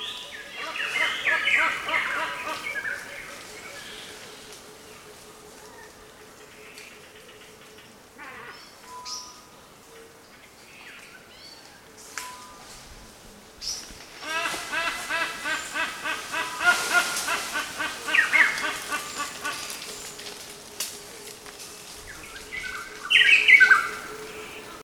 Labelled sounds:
Ethiopian Oriole (Oriolus monacha)
- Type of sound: song